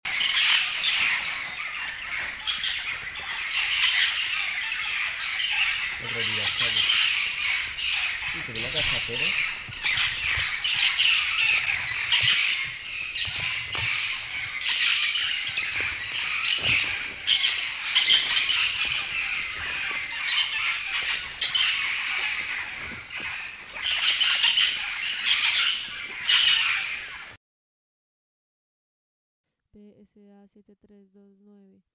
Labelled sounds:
Tui Parakeet (Brotogeris sanctithomae)